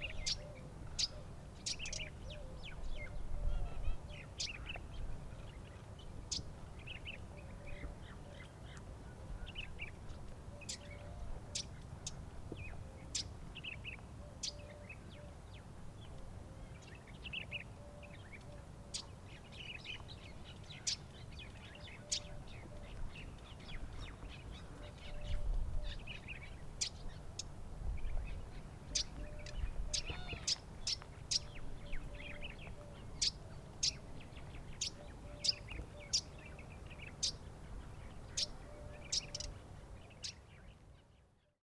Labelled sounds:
Plain Leaf Warbler (Phylloscopus neglectus)
- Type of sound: call